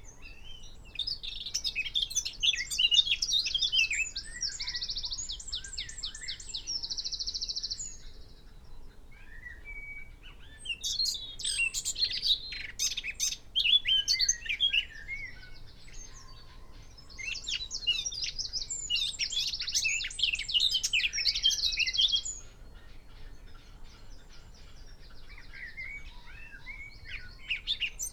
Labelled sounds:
Eurasian Blackcap (Sylvia atricapilla)
- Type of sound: song